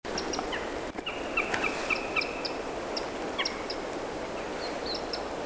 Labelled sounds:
Northern Goshawk (Accipiter gentilis)
- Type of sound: call
- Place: Montalegre e Padroso (near Montalegre), Montalegre, Vila Real, Portugal
- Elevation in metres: 1000
- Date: 2016-02-22 09:30